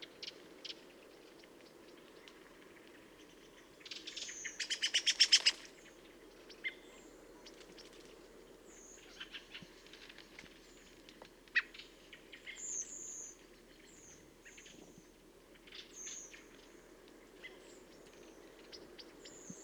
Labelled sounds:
Redwing (Turdus iliacus)
- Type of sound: flight call